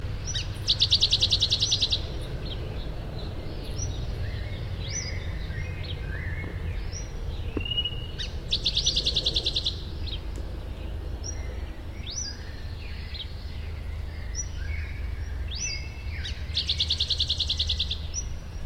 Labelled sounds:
Canyon Towhee (Melozone fusca)
- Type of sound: song
- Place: Campo de Golf - Malinalco - Estado de México - México, Mexico
- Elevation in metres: 2100
- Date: 2016-05-28 19:30